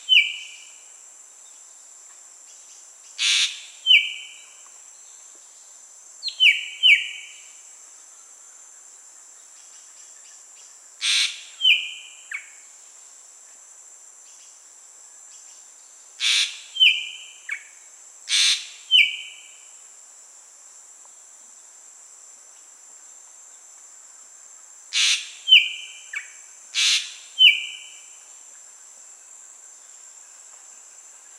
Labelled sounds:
Hair-crested Drongo (Dicrurus hottentottus)
- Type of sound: song